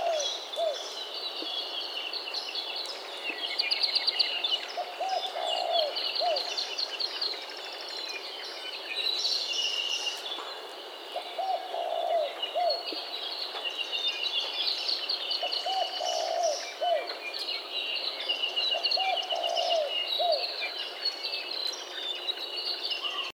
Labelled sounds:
Spotted Dove (Spilopelia chinensis)
- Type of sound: song